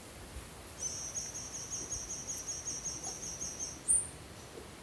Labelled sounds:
White-throated Hummingbird (Leucochloris albicollis)
- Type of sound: song
- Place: São José dos Campos, São Paulo, Brazil
- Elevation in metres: 950
- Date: 2022-07-29 06:52